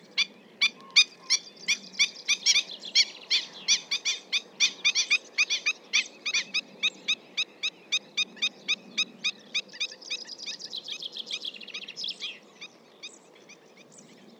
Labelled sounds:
Black-winged Stilt (Himantopus himantopus)
- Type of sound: call
- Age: adult
- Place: Daviaud - La Croix Givrand, France
- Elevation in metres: 0
- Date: 2022-04-21 08:47